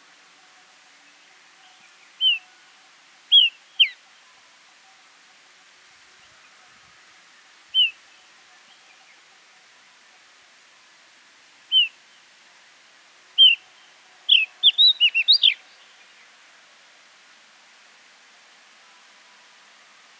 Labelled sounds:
Pied Bush Chat (Saxicola caprata)
- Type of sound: song